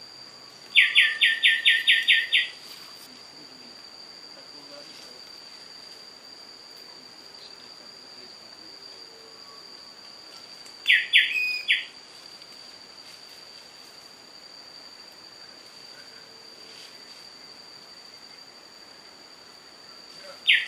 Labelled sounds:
White-winged Becard (Pachyramphus polychopterus)
- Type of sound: call, song
- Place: Taquaral de Goiás, Taquaral de Goiás, Goiás, Brazil
- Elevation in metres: 750
- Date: 2022-04-14 6:55